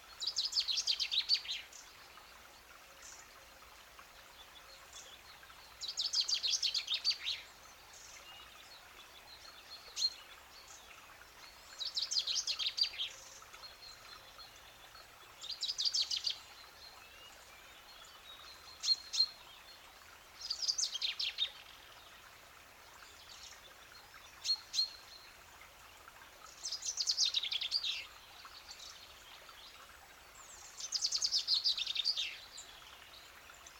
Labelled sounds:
Common Chaffinch (Fringilla coelebs)